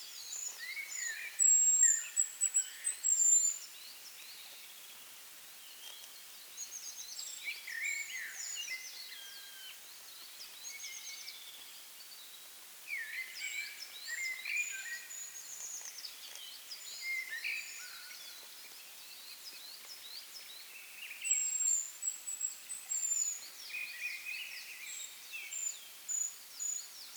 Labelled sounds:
Hazel Grouse (Tetrastes bonasia)
- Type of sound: song
- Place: Bellefontaine, Jura, Bourgogne-Franche-Comté, France
- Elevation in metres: 1300
- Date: 2021-04-19 06:30